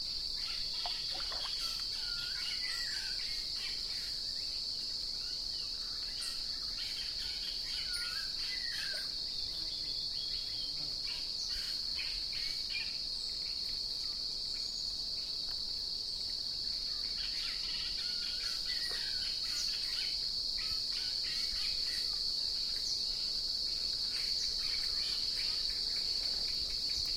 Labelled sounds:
Fanti Drongo (Dicrurus atactus)
- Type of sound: song
- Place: Bandama river, near Tiassalé, Ivory Coast
- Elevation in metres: 30
- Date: 2014-11-09 10:00
- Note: Bird perched on a branch over the river